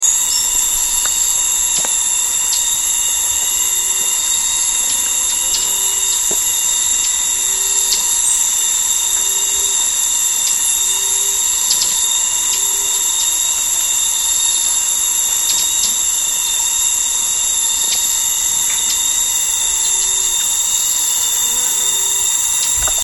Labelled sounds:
Mindanao Pygmy Babbler (Dasycrotapha plateni)
- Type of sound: call
- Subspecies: plateni
- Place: PICOP, Bislig, Mindanao, Philippines
- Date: 2009-05-06 08:00
- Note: chip type contact notes